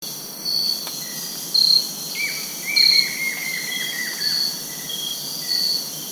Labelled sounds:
Buff-throated Woodcreeper (Xiphorhynchus guttatus)
- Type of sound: song, wing sound
- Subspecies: guttatus
- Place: Taquara - Belmonte, Bahia, Brazil
- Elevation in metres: 220
- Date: 2014-05-27 06:30